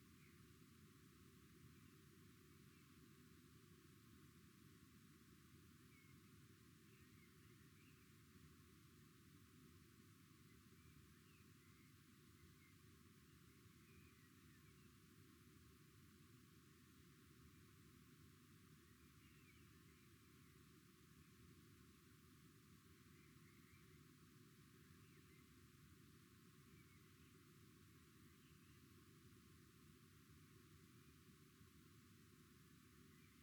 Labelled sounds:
Common Blackbird (Turdus merula)
- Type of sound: dawn song